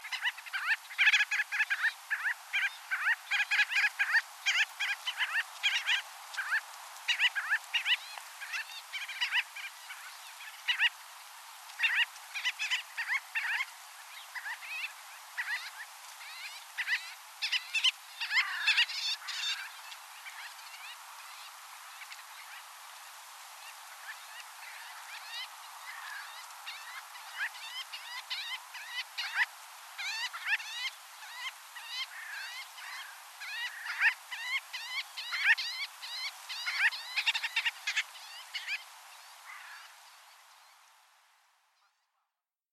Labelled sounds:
Gull-billed Tern (Gelochelidon nilotica)
- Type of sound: flight call
- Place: Cabras, Provincia di Oristano, Sardegna, Italy
- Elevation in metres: 20
- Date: 2017-05-14 20:00